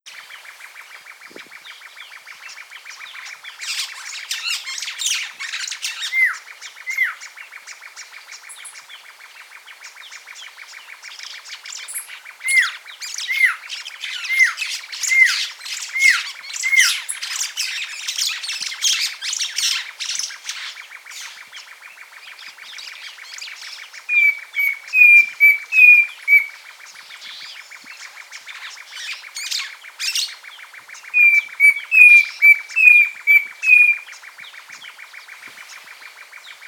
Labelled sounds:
Slender-tailed Nightjar (Caprimulgus clarus)
- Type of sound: song
- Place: Tortilis Camp, Amboseli, Kajiado County, Kenya
- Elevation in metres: 1200
- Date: 2022-03-12 06:16